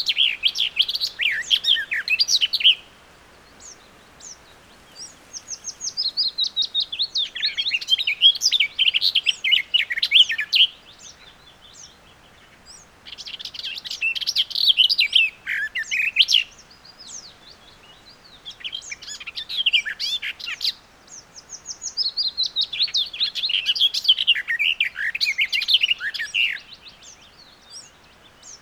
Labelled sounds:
Garden Warbler (Sylvia borin)